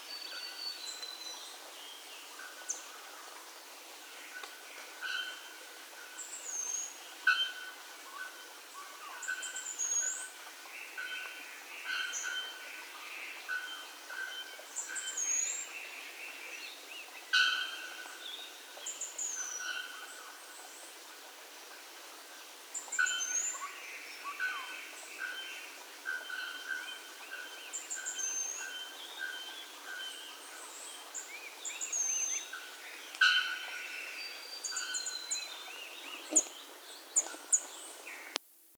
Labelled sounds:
Brown Tanager (Orchesticus abeillei)